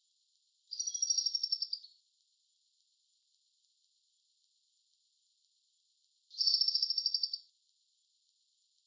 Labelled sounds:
Blue-crowned Manakin (Lepidothrix coronata)
- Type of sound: call
- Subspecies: minuscula
- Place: Luis Vargas Torres (Cab. en Playa de Oro) (near Playa de Oro), Eloy Alfaro, Esmeraldas, Ecuador
- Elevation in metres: 80
- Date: 2019-11-07 08:00